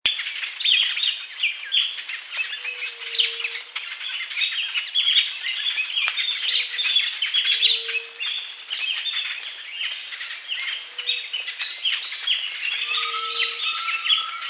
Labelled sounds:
Velvet-fronted Grackle (Lampropsar tanagrinus)
- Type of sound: call
- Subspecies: boliviensis
- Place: La Habana, El Cutal, Beni dept., Bolivia
- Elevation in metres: 150
- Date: 2012-09-07 11:00
- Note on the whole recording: Natural foraging vocalizations from an actively moving flock of ~200 individuals pouring through understory (<10m or so, most below 3m) through gallery forest